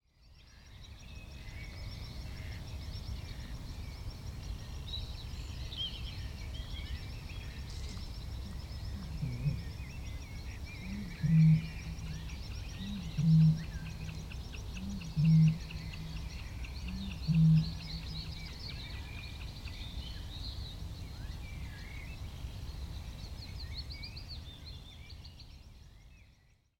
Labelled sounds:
Eurasian Bittern (Botaurus stellaris)
- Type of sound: song
- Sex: male
- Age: adult
- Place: Huddinge, Huddinge Municipality, Stockholms län, Sweden
- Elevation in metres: 40
- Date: 2022-05-17 22:00
- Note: Binaural recording. Male booming on breeding territory